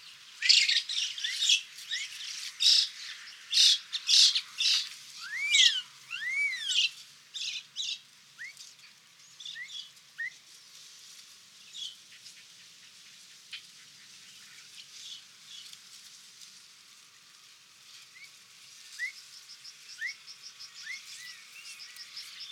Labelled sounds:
White-cheeked Starling (Spodiopsar cineraceus)
- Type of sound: call
- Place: Dongtan Nature Reserve, Chongming Island, Shanghai, China
- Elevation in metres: 0
- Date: 2023-11-27 08:09